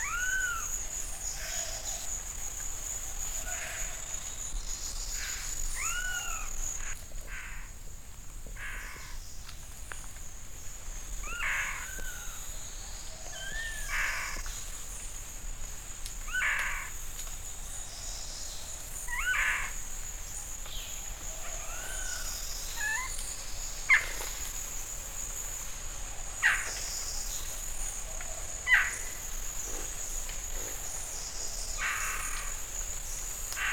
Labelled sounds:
Mouse-colored Antshrike (Thamnophilus murinus)
- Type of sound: call